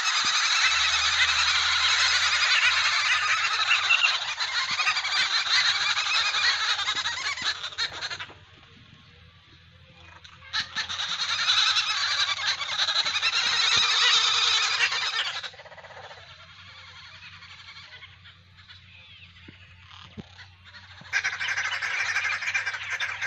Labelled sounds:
Green Wood Hoopoe (Phoeniculus purpureus)
- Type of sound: call